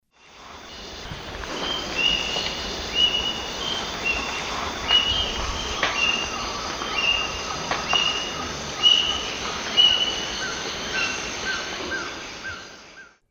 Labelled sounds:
White Hawk (Pseudastur albicollis)
- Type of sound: call, calls
- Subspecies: albicollis
- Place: Napo: 'Gareno (Guaponi) Lodge', Ecuador
- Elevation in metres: 480